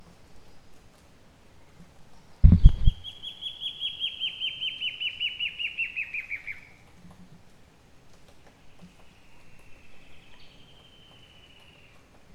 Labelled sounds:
Ash-breasted Antbird (Myrmoborus lugubris)
- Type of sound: song
- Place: Anavilhanas Archipelago, Brazil
- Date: 2009-04-05
- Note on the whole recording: track T1927